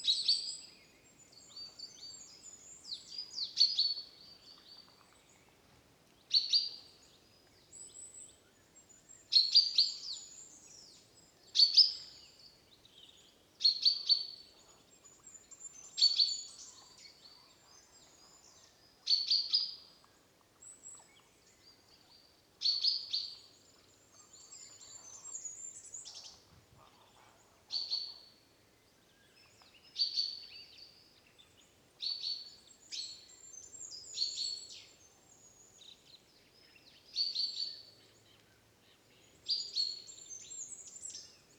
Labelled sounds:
Common Chaffinch (Fringilla coelebs)
- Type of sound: call